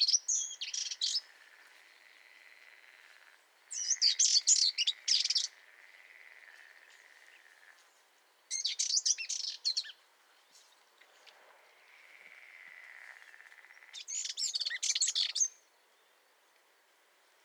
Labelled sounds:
Moltoni's Warbler (Curruca subalpina)
- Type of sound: song